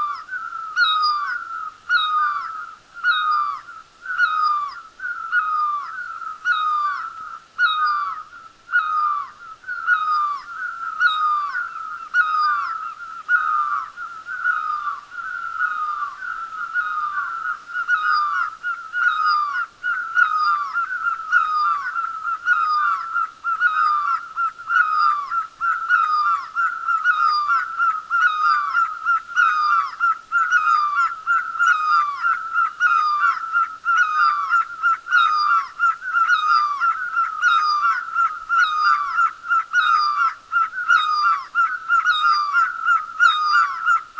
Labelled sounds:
Great Barbet (Psilopogon virens)
- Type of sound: song